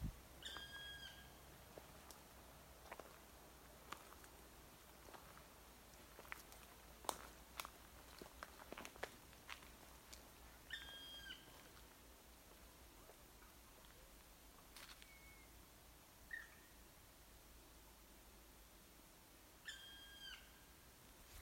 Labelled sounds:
Black Woodpecker (Dryocopus martius)
- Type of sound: call
- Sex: female
- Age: adult
- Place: Ukanc, Municipality of Bohinj, Radovljica, Slovenia
- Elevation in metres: 550
- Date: 2018-10-07 12:00
- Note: Calling while foraging on dead logs on the ground